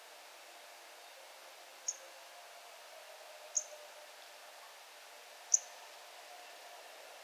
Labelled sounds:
Corn Bunting (Emberiza calandra)
- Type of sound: flight call, nocturnal flight call
- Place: Aljarafe (near Sanlúcar la Mayor), Sevilla, Andalucía, Spain
- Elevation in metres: 140
- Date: 2023-04-29 04:30